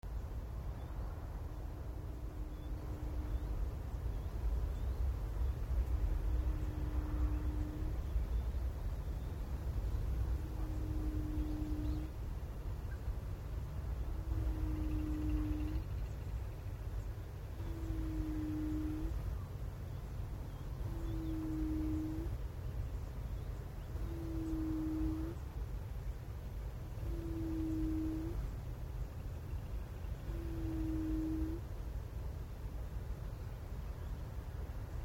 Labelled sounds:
Common Buttonquail (Turnix sylvaticus)
- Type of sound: song
- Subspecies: sylvaticus
- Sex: female
- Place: sidi moussa-oualidia, el jadida, marruecos, Morocco
- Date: 2017-06-23
- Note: Sesión 27 de canto de una hembra. En esta ocasión sólo conseguí grabar de cerca uno de los ejemplares y no los dos. Volví a repetir localidad en la parcela donde grabé el día 21 de junio pues se dio la peculiar circunstancia de que había dos hembras de torillo cantando a la vez pues sus territorios eran anexos. Coloqué dos grabadoras intentando que cada uno de los aparatos coincidieran cerca del cantadero de cada uno de los ejemplares. Por desgracia hay motores de gasolina cercanos que los lugareños utilizan para accionar bombas de agua con las que regar sus parcelas de cultivo, pero el audio tiene el suficiente interés ornitológico como para subirlo a la web aun con un fuerte filtraje el cual, por otra parte, no parece afectar al canto demasiado debido a su concreto rango de frecuencia sonora. El torillo andaluz tiene una interesante inversión en los papeles sexuales poco frecuente en las aves, ya que la hembra, que es más colorida y casi un tercio mayor que el macho, canta y defiende el territorio mientras que él es quien incuba y cuida de los polluelos